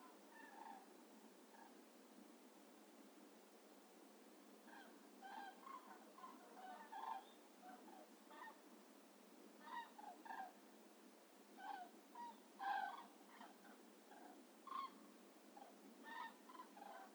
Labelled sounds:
Common Crane (Grus grus)
- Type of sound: flight call